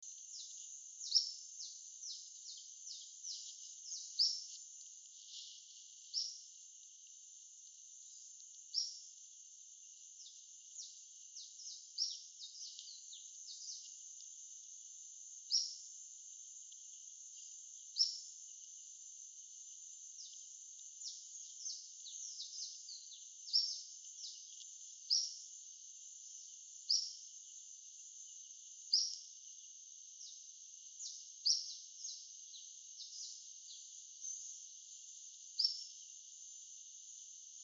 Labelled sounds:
Olive-faced Flatbill (Tolmomyias viridiceps)
- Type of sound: call
- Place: Finca San Jorge, Morelia/Caquetá, Colombia
- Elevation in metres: 240
- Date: 2020-05-21 08:00